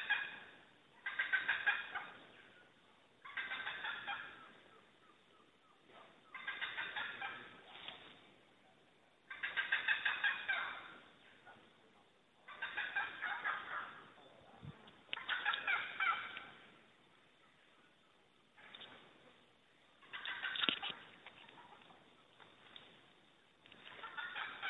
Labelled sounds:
Red-throated Caracara (Ibycter americanus)
- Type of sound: song